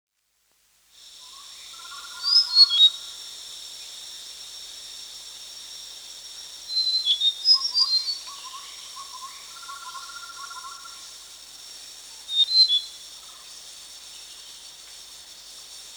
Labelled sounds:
Bornean Blue Flycatcher (Cyornis superbus)
- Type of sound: song
- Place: Danum Valley, Sabah, Borneo, Malaysia
- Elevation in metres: 240